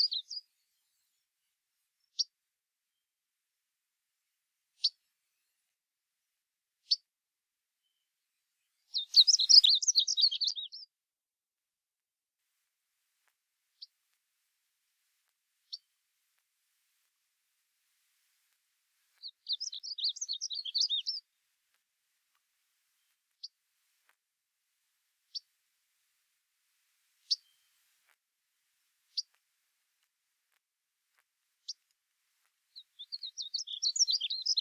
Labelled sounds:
Painted Bunting (Passerina ciris)